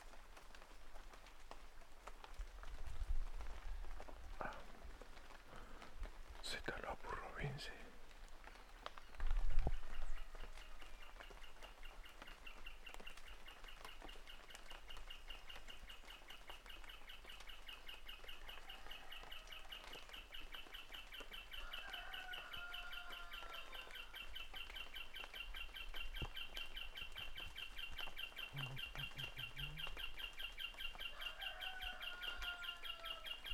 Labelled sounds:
El Oro Tapaculo (Scytalopus robbinsi)
- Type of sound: song, in response to playback
- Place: Provincia de Chimborazo, Ecuador
- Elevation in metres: 1212
- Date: 2018-01-21 09:30